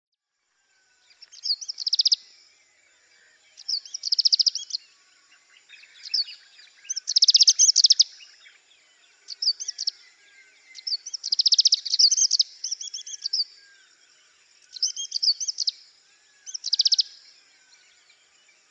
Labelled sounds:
Grey-breasted Prinia (Prinia hodgsonii)
- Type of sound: song
- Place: Tissamaharama area, Sri Lanka
- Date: 2016-03-28 7:00